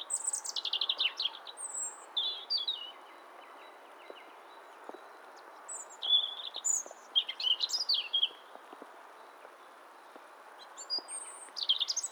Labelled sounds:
European Robin (Erithacus rubecula)
- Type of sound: song